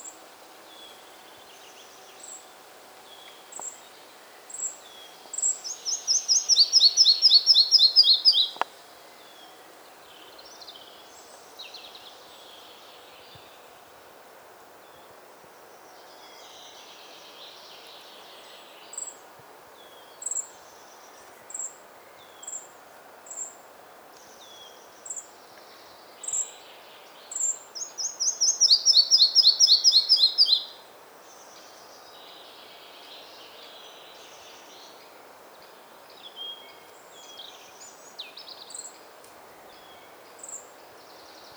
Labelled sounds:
Red-breasted Flycatcher (Ficedula parva)